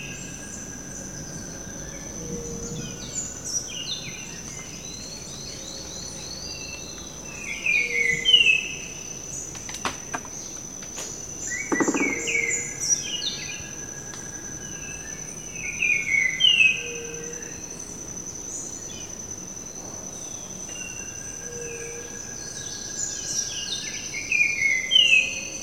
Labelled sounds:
Slate-colored Grosbeak (Saltator grossus)
- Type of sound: song